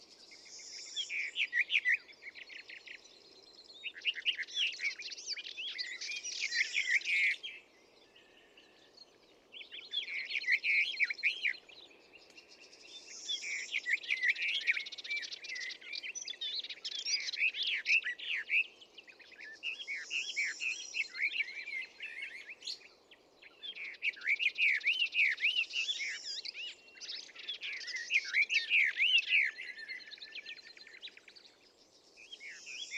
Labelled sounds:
Western Orphean Warbler (Curruca hortensis)
- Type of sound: song
- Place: Arrondissement de Prades (near Arboussols), Pyrénées-Orientales, Occitanie, Marcevol, France
- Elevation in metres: 600
- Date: 2022-05-10 06:55